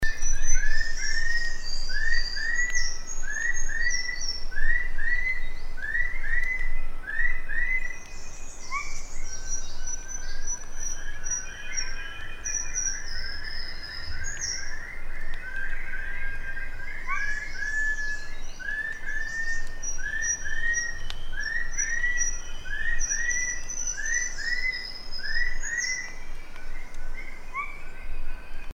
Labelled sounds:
Rufous-throated Partridge (Arborophila rufogularis)
- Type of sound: call
- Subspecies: rufogularis
- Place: Eaglenest Wildlife Sanctuary, Arunachal Pradesh, India
- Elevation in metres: 1300
- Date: 2011-04-19 06:45